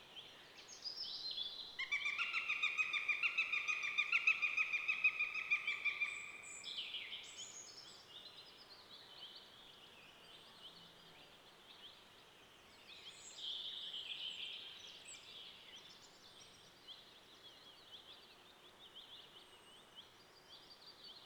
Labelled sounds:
Northern Goshawk (Accipiter gentilis)
- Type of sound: call